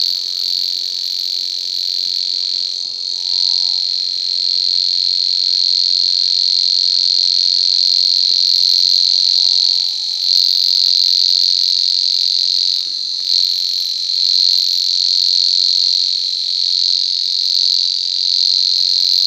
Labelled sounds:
Savi's Warbler (Locustella luscinioides)
- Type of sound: song
- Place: Gif-sur-Yvette, Essonne, Île-de-France, France
- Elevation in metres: 70
- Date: 2020-05-30 04:00